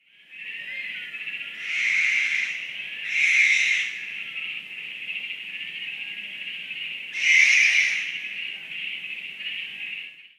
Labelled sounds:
Eastern Barn Owl (Tyto javanica)
- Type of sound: call
- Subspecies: delicatula
- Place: Old Mill Dam, Dryandra Woodland, Western Australia, Australia
- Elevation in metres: 320
- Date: 2017-07-31 20:00